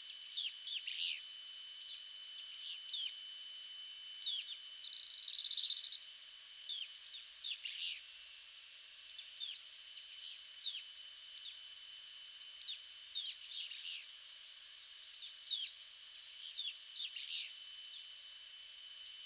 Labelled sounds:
Social Flycatcher (Myiozetetes similis)
- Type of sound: dawn song